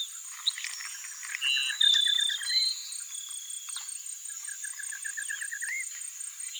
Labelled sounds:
Least Nighthawk (Chordeiles pusillus)
- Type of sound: song
- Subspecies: saturatus
- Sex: male
- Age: adult
- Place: Pampa de San Lorenzo, Riberalta, Beni, Bolivia
- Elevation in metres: 160
- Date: 2023-10-20 17:48
- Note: seen, heard by Micah Riegner, I couldn't hear it, got just a faint snippet, here filtered and amplified; over cerrado like vegetation